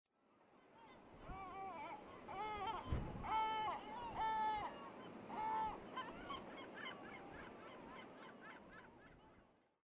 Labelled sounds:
Yellow-legged Gull (Larus michahellis)
- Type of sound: call
- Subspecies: atlantis
- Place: Montaña Clara, Lanzarote, Las Palmas, Canary Islands, Spain
- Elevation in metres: 200
- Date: 2019-12-10 06:00